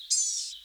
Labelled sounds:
Blue-grey Gnatcatcher (Polioptila caerulea)
- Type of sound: call
- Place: MEX, Oax, oaxaca Jardin Botanico, Mexico
- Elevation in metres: 1600
- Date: 2020-12-27 12:30